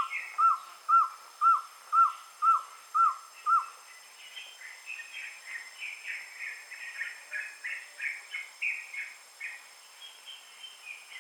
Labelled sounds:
Bar-tailed Trogon (Apaloderma vittatum)
- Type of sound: song